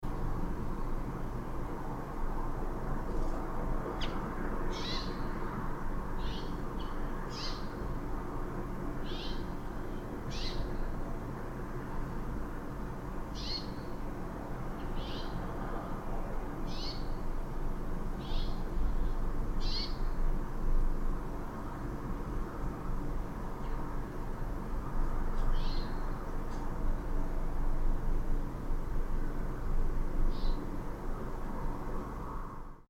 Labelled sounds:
Brambling (Fringilla montifringilla)
- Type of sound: nocturnal flight call
- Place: Helsinki, Helsinki, Uusimaa, Finland
- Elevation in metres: 40
- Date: 2021-09-23 00:27